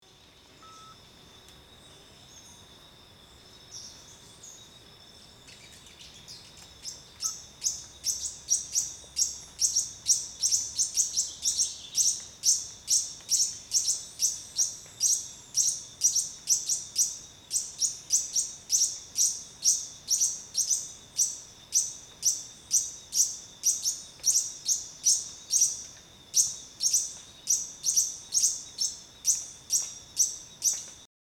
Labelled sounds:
Brown Violetear (Colibri delphinae)
- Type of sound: call
- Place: Cerro Humo, Paria Peninsula, Venezuela
- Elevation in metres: 900
- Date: 2014-07-31 10:30
- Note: a couple of birds calling from the canopy of a big tree in the cloud forest